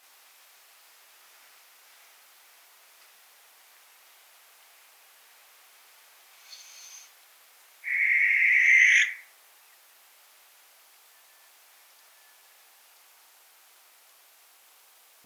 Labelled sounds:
Western Barn Owl (Tyto alba)
- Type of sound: flight call, song
- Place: Oosterend Terschelling, Terschelling, Friesland, Netherlands
- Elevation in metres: 0
- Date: 2022-11-13 05:41